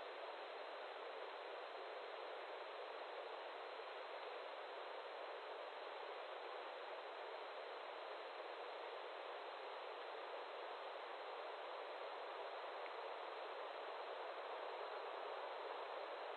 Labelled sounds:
Tawny Owl (Strix aluco)
- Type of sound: song